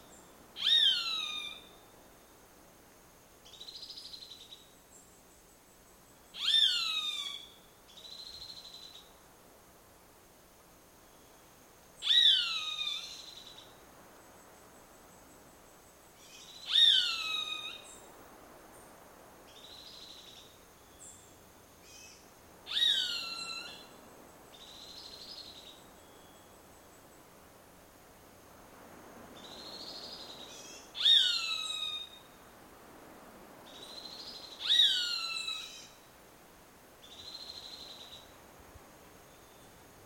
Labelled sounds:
Roadside Hawk (Rupornis magnirostris)
- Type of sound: song